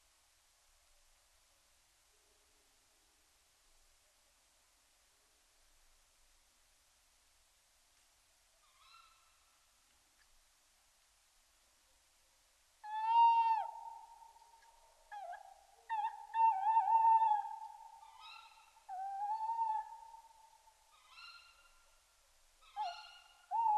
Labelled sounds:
Tawny Owl (Strix aluco)